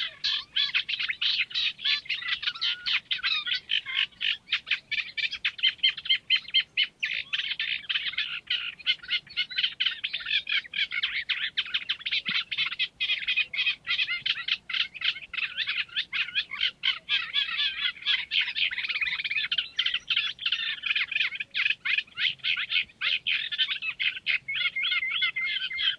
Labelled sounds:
Eurasian Reed Warbler (Acrocephalus scirpaceus)
- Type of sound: song